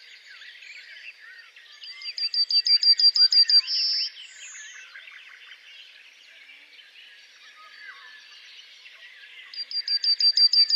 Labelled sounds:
Yellowhammer (Emberiza citrinella)
- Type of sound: song